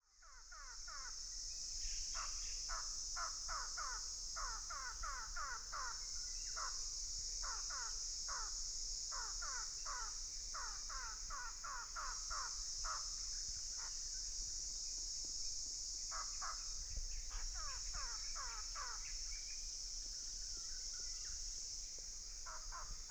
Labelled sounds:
Red-tailed Leaflove (Phyllastrephus scandens)
- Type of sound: call
- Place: Chinko Nature Reserve, Rafai, Mbomou, Central African Republic
- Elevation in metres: 700
- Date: 2021-09-12 10:30